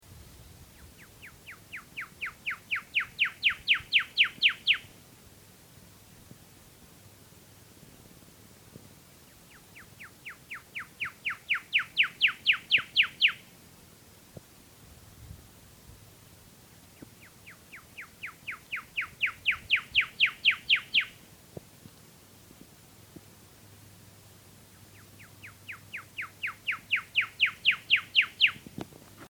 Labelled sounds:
Gilbert's Whistler (Pachycephala inornata)
- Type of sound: song
- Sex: male
- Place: Paynes Find, Western Australia, Australia
- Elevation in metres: 400
- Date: 2013-11-09 06:26